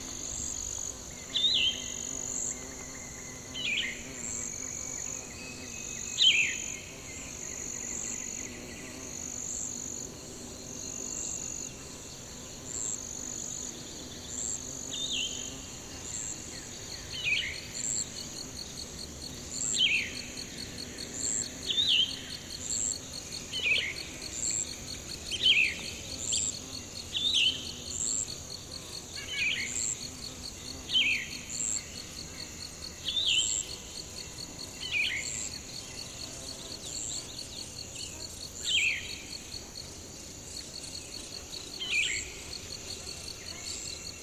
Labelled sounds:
Yellow-throated Vireo (Vireo flavifrons)
- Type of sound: song
- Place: Jesup, Long County, Georgia, United States
- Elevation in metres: 20
- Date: 2014-06-18 08:30